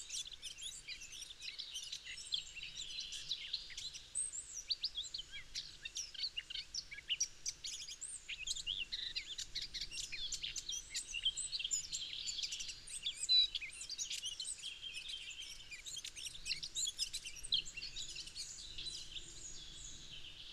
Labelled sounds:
Eurasian Blackcap (Sylvia atricapilla)
- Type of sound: song